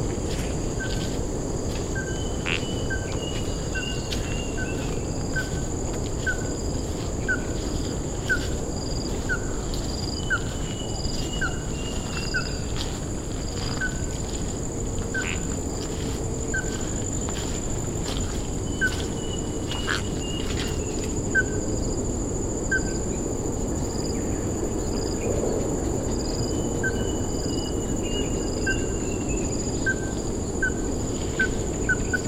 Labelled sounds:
Ruddy-breasted Crake (Zapornia fusca)
- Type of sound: call